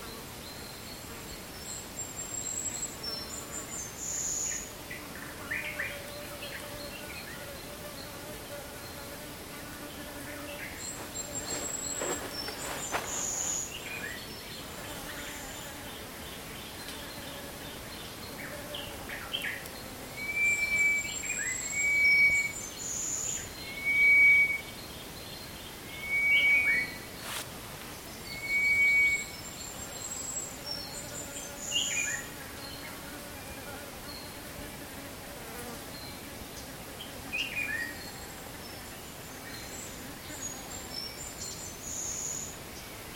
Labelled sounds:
Red-throated Twinspot (Hypargos niveoguttatus)
- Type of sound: song
- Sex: male
- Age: adult
- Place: Mutulanganga area, Southern province, Zambia
- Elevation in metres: 440
- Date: 2019-01-05 07:00
- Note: A male calling softly at the edge of a thicket